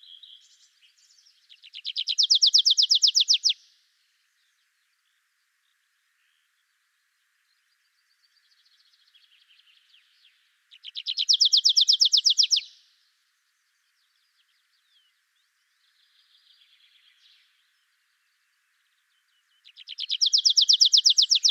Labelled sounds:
Tree Pipit (Anthus trivialis)
- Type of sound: song